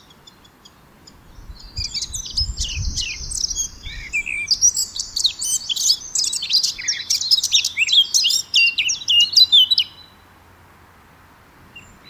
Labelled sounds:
Eurasian Blackcap (Sylvia atricapilla)
- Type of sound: song